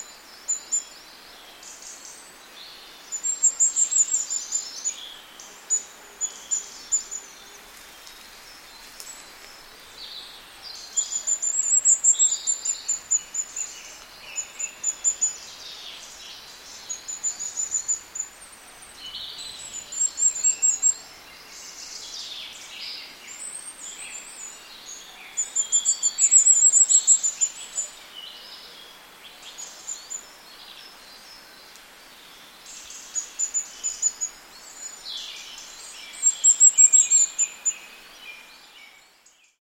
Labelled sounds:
Common Firecrest (Regulus ignicapilla)
- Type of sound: call